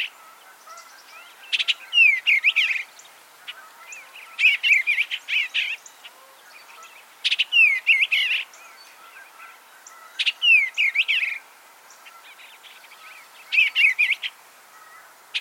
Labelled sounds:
Eastern Bluebird (Sialia sialis)
- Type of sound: song